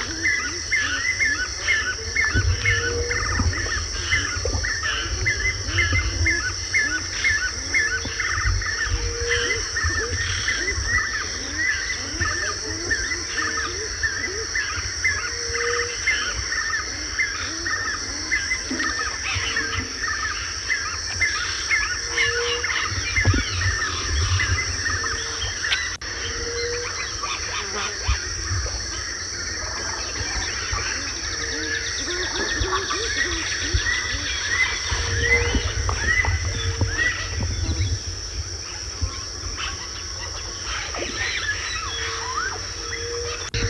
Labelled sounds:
Capped Heron (Pilherodius pileatus)
- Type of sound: call